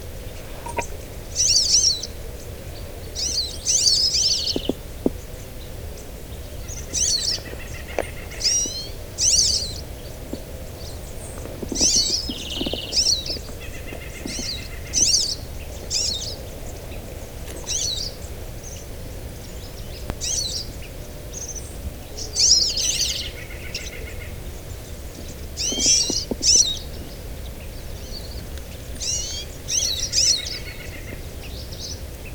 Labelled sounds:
Pine Siskin (Spinus pinus)
- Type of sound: song
- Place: Tepenahuac Milpa Alta, Mexico
- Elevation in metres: 2600
- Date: 2021-01-31 07:00
- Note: Mic, parabólico MA1Len 13" en TASCAM DR-40X